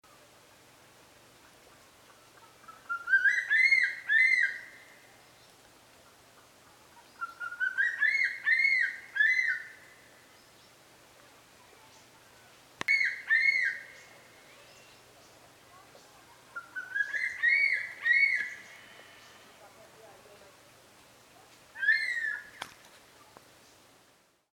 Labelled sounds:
Crested Serpent Eagle (Spilornis cheela)
- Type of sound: call
- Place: Makunda Christian Hospital, Karimganj District, Assam, India
- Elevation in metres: 40
- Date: 2019-01-17 08:00